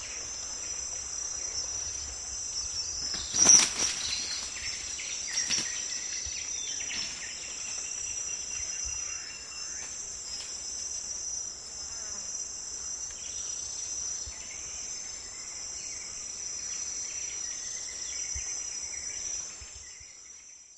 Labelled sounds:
White-breasted Guineafowl (Agelastes meleagrides)
- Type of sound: call